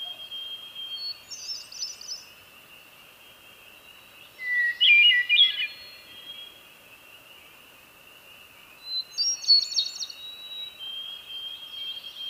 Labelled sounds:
Hermit Thrush (Catharus guttatus)
- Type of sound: song